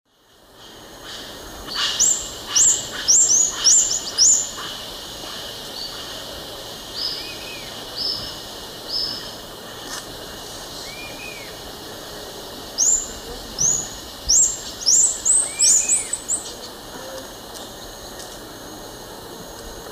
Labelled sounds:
Orange-fronted Plushcrown (Metopothrix aurantiaca)
- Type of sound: call
- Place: Loreto: between Iquitos and mouth of Río Napo, Peru
- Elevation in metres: 100